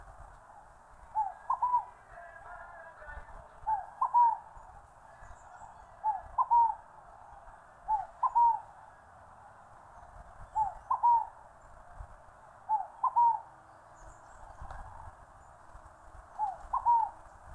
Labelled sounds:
Scaled Dove (Columbina squammata)
- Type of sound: song
- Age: adult
- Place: CIEZA UNEFM, Miranda, Falcón, Venezuela
- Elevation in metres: 20
- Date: 2023-11-09 09:30